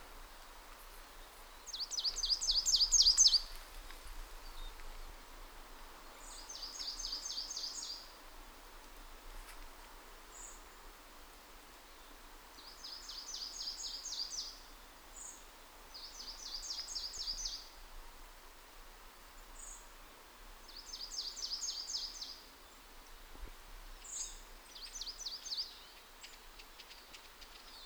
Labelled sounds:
Coal Tit (Periparus ater)